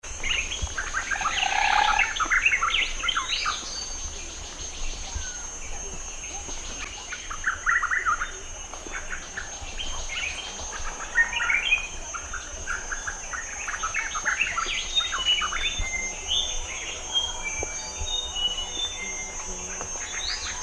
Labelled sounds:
Grey-headed Broadbill (Smithornis sharpei)
- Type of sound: song
- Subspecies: zenkeri
- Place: Mankon Sacred Forest, Mankon, Cameroon
- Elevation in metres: 1300
- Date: 2012-04-03
- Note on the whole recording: Doing song flight from deep cover, eventually seen through a small gap